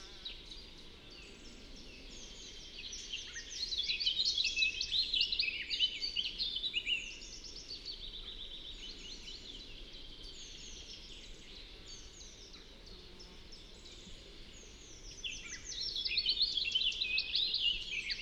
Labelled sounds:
Eurasian Blackcap (Sylvia atricapilla)
- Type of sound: song